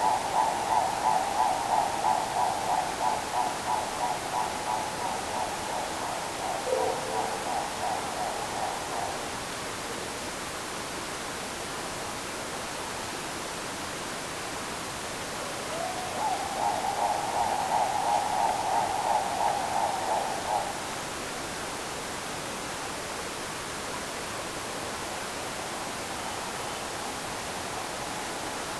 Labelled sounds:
Livingstone's Turaco (Tauraco livingstonii)
- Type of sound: song